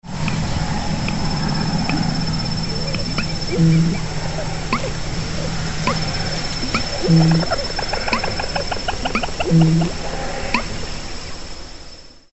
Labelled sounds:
Pinnated Bittern (Botaurus pinnatus)
- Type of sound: song
- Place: San Javier, Santa Fe, Argentina
- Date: 2006-12-15